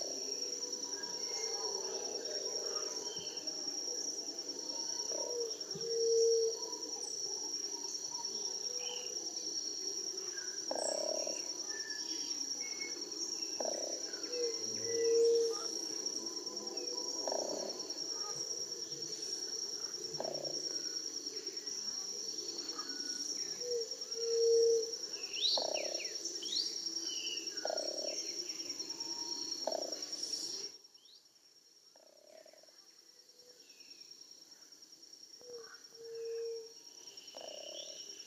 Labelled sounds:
Green Ibis (Mesembrinibis cayennensis)
- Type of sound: call